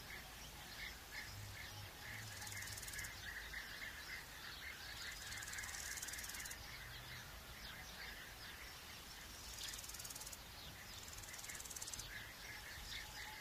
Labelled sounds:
European Bee-eater (Merops apiaster)